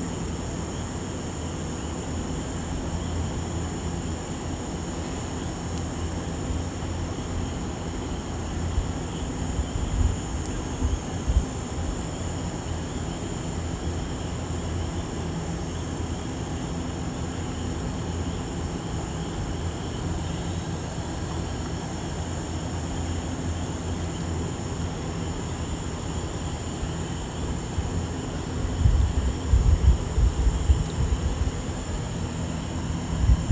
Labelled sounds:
Puerto Rican Red-eyed Frog (Eleutherodactylus antillensis)